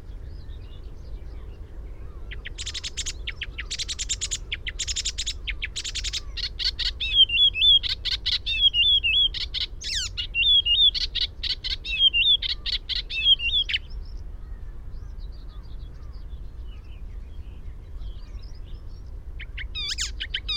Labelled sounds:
Icterine Warbler (Hippolais icterina)
- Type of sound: song